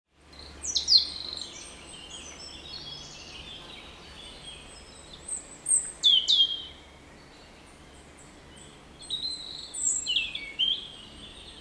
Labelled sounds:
European Robin (Erithacus rubecula)
- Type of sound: song
- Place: Pécs, Pécs District, Baranya, Hungary
- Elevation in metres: 480
- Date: 2017-05-11 13:30